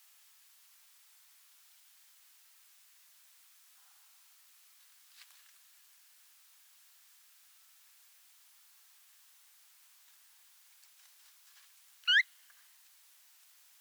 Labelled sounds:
Phainopepla (Phainopepla nitens)
- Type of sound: call